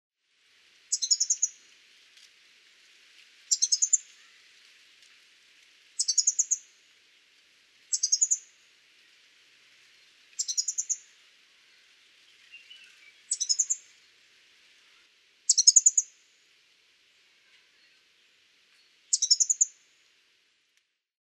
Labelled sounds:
African Dusky Flycatcher (Muscicapa adusta)
- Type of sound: call
- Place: Negash lodge, Ethiopia
- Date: 2015-12-21 10:00